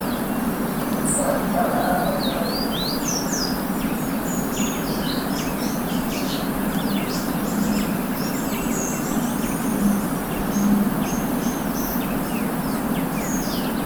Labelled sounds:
Red-ruffed Fruitcrow (Pyroderus scutatus)
- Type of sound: call
- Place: Estação Ecológica de Bananal, Bananal, São Paulo, Brazil
- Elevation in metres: 1400
- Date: 2012-02-21 06:10